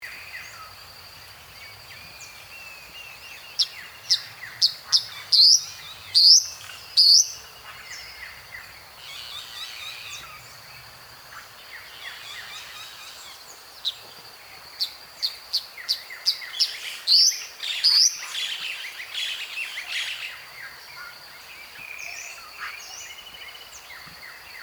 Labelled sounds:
Yellow-olive Flatbill (Tolmomyias sulphurescens)
- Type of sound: song
- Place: Reserva Ecológica de Guapi Açu (REGUA), RJ, Brazil
- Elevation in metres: 30
- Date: 2017-08-30 09:00
- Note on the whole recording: Foraging with a mixed flock in early successional forest, about 30ft away